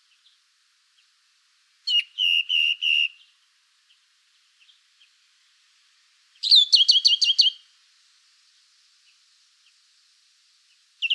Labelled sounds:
Song Thrush (Turdus philomelos)
- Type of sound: song